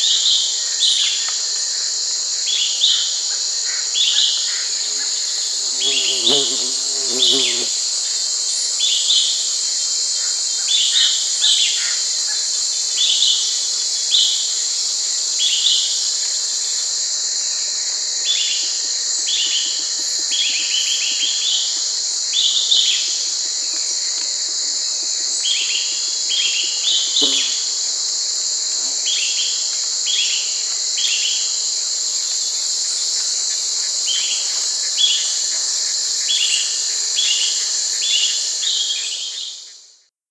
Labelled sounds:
Yellow-throated Flycatcher (Conopias parvus)